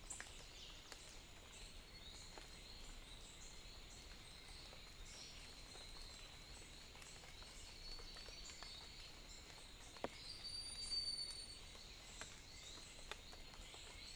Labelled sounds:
Broad-winged Hawk (Buteo platypterus)
- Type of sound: call